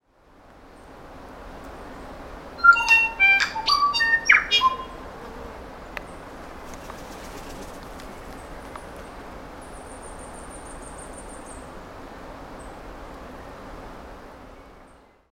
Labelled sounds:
Tui (Prosthemadera novaeseelandiae)
- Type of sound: song
- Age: adult
- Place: Cobb Valley, Golden Bay, Tasman District, Tasman, New Zealand
- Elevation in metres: 850
- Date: 2018-12-30 11:30
- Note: Recorded on the Chaffeys Hut walk in the Cobb Valley in Golden Bay, Tasman. If you listen carefully the very high pitched low level squeak of the rifleman can be briefly heard after the tui flys away